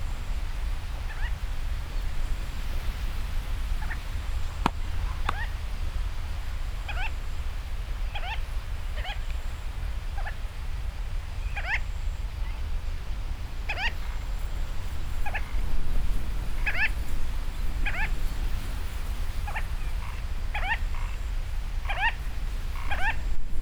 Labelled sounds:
Gull-billed Tern (Gelochelidon nilotica)
- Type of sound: flight call
- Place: Mas d'Agon, Camargue, France
- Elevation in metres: 0
- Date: 2023-07-21 18:00